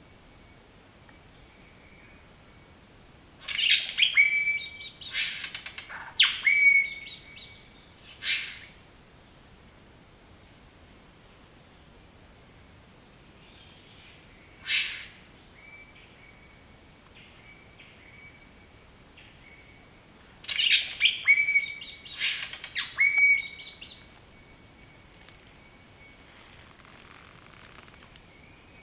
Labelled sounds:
Tooth-billed Bowerbird (Scenopoeetes dentirostris)
- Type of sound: song